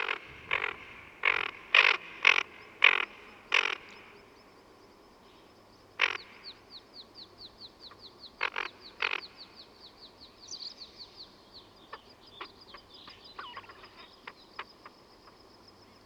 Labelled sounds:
Tufted Duck (Aythya fuligula)